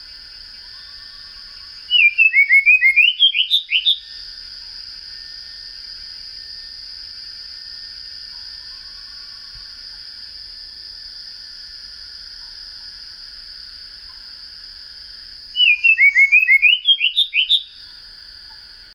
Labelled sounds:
Pale Blue Flycatcher (Cyornis unicolor)
- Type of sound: song